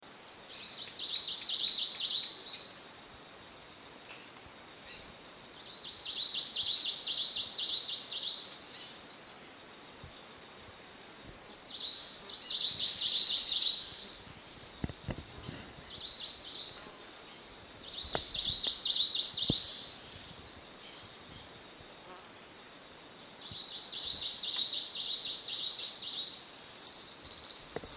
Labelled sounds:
Rufous-crowned Greenlet (Hylophilus poicilotis)
- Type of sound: song
- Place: Araponga, Minas Gerais, Brazil
- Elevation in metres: 950
- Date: 2013-06-01 10:00